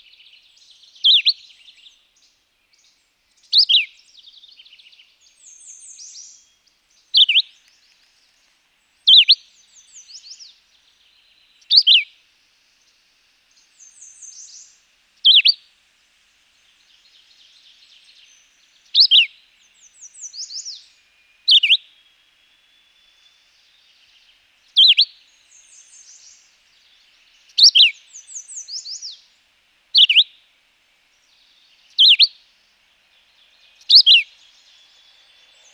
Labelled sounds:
Philadelphia Vireo (Vireo philadelphicus)
- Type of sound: song